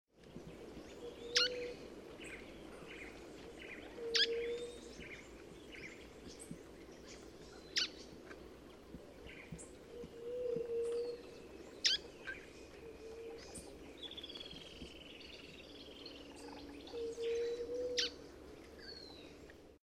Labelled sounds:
Grey-and-white Tyrannulet (Pseudelaenia leucospodia)
- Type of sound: call
- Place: Bosque de Pómac, north of Chiclayo, Lambayeque, Peru
- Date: 2008-08-01
- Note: from crown of algorobbo